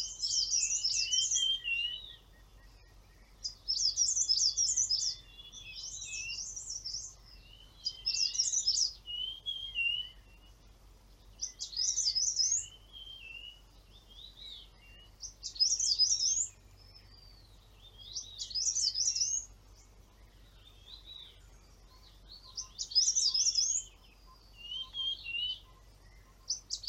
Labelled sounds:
Rusty-fronted Barwing (Actinodura egertoni)
- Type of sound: call